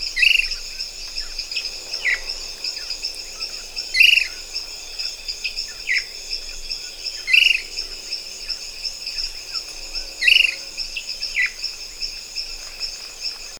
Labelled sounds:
Short-crested Flycatcher (Myiarchus ferox)
- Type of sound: canto